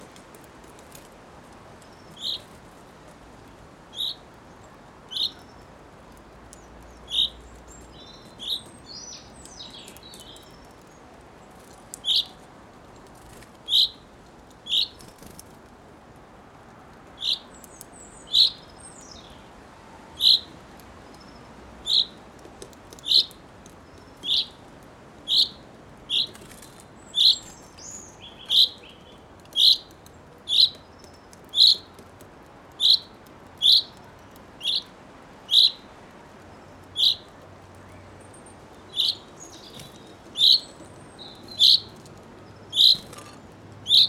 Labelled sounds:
Common Chaffinch (Fringilla coelebs)
- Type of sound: song
- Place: Ireland (near Cobh), Cork, County Cork, Ireland
- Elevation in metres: 30
- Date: 2021-02-18 9:00
- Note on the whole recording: Passively-recorded in a private garden. Birds coming to a bird-feeder and perching in nearby hedgerow and trees